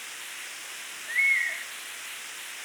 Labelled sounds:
Black Hawk-Eagle (Spizaetus tyrannus)
- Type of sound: call
- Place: Praia do Abraão, Ilha Grande, Angra dos Reis, Rio de Janeiro, Brazil
- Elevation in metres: 720
- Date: 1997-06-11 11:16
- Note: DCB 165-18d